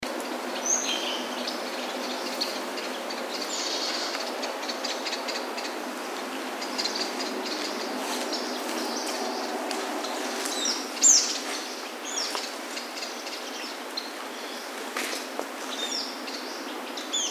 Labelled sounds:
Tawny-bellied Babbler (Dumetia hyperythra)
- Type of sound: call
- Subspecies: hyperythra
- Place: Melghat Tiger Reserve, Maharashtra, India
- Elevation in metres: 650
- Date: 2014-01-25 11:06
- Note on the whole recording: A small flock in bamboo, making the quiet chattering calls as well as the downslurred note at e.g. 0:483